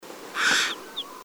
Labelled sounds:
Eurasian Hoopoe (Upupa epops)
- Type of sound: call
- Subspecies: saturata
- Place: Telmen Nuur, Mongolia
- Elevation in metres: 2170
- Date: 2013-05-28 07:26